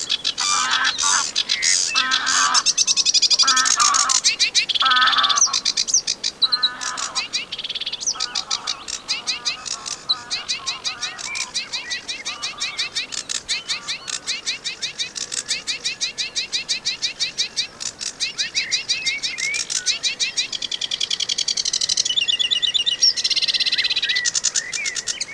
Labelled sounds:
Sedge Warbler (Acrocephalus schoenobaenus)
- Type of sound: song